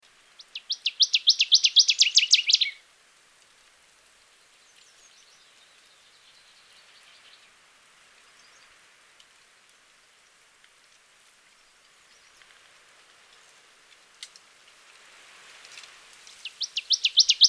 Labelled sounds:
Northern Waterthrush (Parkesia noveboracensis)
- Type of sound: song
- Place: Nome-Kougarok Road, Nome, Alaska, United States
- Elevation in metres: 100
- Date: 2015-06-01 13:24
- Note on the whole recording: Approx location only. Singing from tree tops